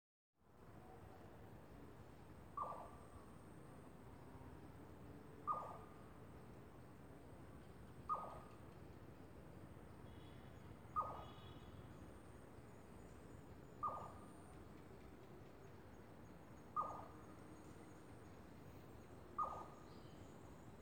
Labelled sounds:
Jerdon's Nightjar (Caprimulgus atripennis)
- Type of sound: call
- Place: Kerala Agricultural University, Thrissur, Kerala, India
- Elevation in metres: 40
- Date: 2018-02-05 18:00